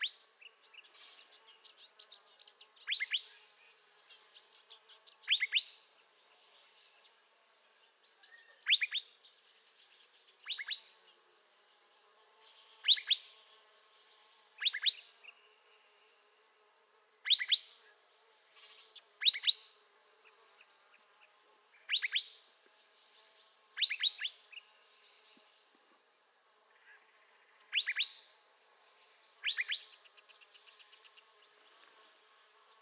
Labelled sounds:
Curve-billed Thrasher (Toxostoma curvirostre)
- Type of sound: call